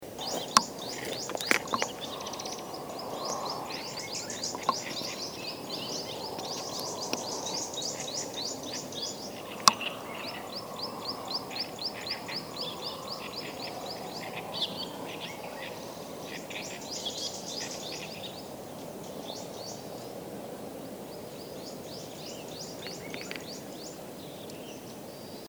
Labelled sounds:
Tawny-flanked Prinia (Prinia subflava)
- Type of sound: call
- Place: Gustav Klingbiel, Lydenburg, Mpumalanga, South Africa
- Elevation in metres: 1500
- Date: 2016-02-24 09:00